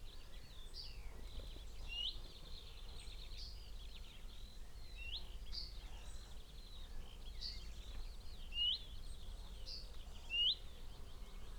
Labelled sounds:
Willow Warbler (Phylloscopus trochilus)